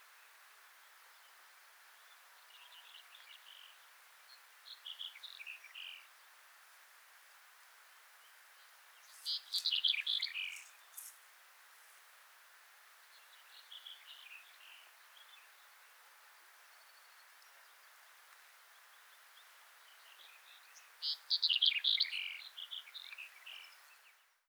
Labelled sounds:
Red-headed Bunting (Emberiza bruniceps)
- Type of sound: song